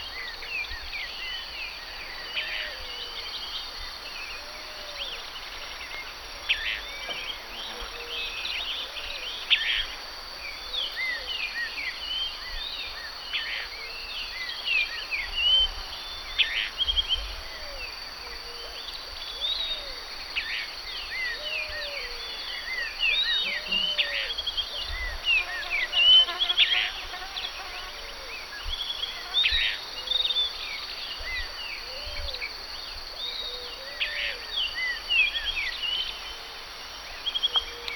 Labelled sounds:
Lesser Elaenia (Elaenia chiriquensis)
- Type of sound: song